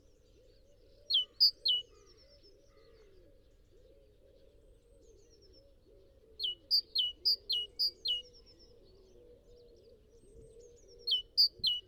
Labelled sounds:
Great Tit (Parus major)
- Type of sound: song